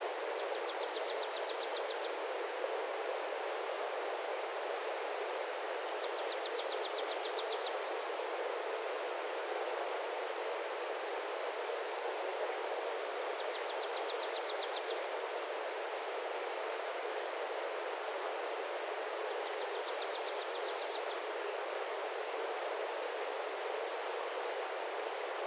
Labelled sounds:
Marsh Tit (Poecile palustris)
- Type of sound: song
- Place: Siebentischwald, Augsburg, Bavarian Swabia, Bavaria, Germany
- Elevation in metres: 500
- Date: 2015-02-19 08:30
- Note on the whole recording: "typical song called shots of laser" -- in mixed forest - sound was trapped